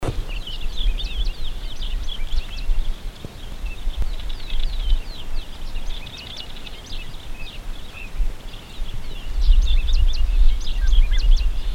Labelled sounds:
Austral Negrito (Lessonia rufa)
- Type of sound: call
- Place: El Calafate, Lago Argentino, Santa Cruz, Argentina
- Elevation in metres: 200
- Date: 2005-01-04 09:00
- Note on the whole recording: There were many other birds singing in the vicinity